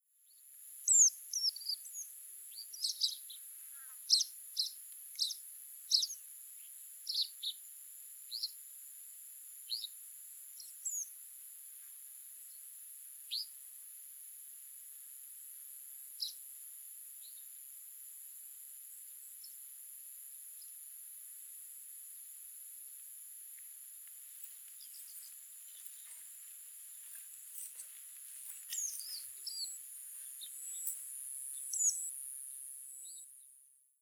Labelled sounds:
Red-throated Pipit (Anthus cervinus)
- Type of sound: flight call
- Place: That Luang lake & fields, Vientiane Prefecture, Laos
- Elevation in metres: 160
- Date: 2020-10-17 08:00